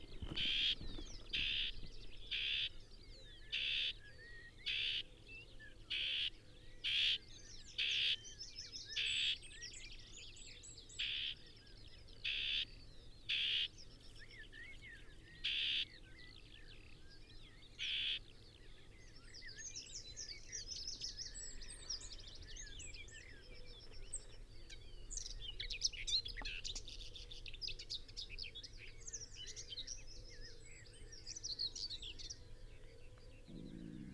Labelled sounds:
Common Whitethroat (Curruca communis)
- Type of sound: call, song
- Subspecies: communis
- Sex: male
- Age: adult
- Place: Ryedale District, (near Helperthorpe), North Yorkshire, England, United Kingdom
- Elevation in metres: 80
- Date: 2019-06-08 06:00
- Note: Whitethroat call ... song ... not filtered ... parabolic ... background noise